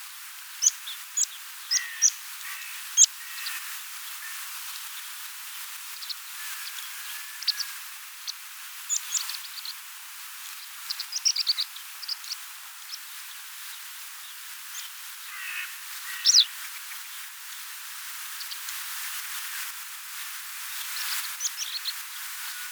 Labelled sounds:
Meadow Pipit (Anthus pratensis)
- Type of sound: call
- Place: Gemeinde Koblach (near Koblach), Feldkirch, Vorarlberg, Austria
- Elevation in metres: 420
- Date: 2021-03-20 09:15
- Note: from recording "Misthaufen - eisiger und windiger Morgen"